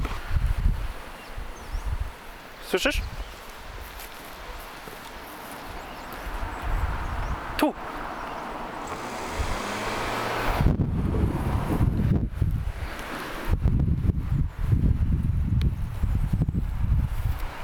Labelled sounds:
Yellow-browed Warbler (Phylloscopus inornatus)
- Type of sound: call
- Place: Hel, Powiat pucki, Pomorskie, Poland
- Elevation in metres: 0
- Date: 2020-10-02 07:30
- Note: Phylloscopus inornatus, Periparus ater or both?